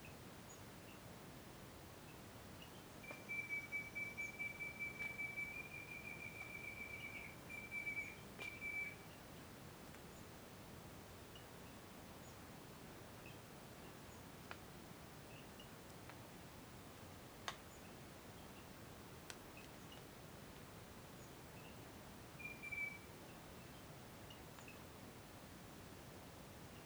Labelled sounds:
Equatorial Antpitta (Grallaria saturata)
- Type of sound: song
- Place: Cerro Páramo de Miraflores, Colombia
- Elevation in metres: 3400
- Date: 2024-03-03 08:00
- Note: Desconocido,interior de arbustal (6 m), bosque denso, vegetaciòn de páramo